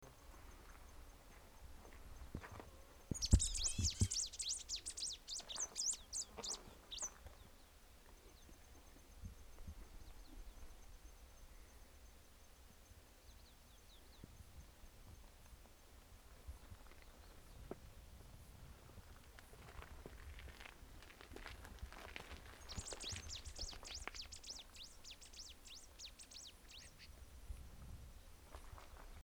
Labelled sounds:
Cinereous Warbling Finch (Microspingus cinereus)
- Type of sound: song
- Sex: female, male
- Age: adult
- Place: Botumirim, Minas Gerais, Brazil
- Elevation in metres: 700
- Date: 2022-02-27 07:00